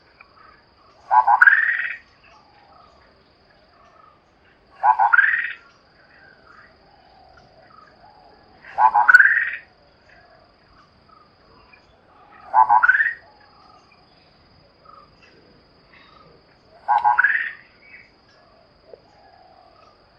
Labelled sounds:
Indian Scimitar Babbler (Pomatorhinus horsfieldii)
- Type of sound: call
- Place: Manipal, Udupi, Karnataka, India
- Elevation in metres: 100
- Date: 2015-12-10 07:30